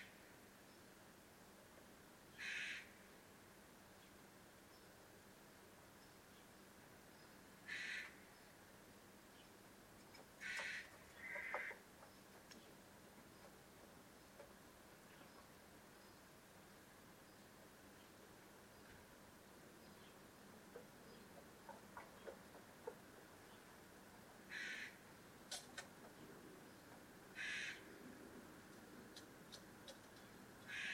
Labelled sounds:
Hooded Crow (Corvus cornix)
- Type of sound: call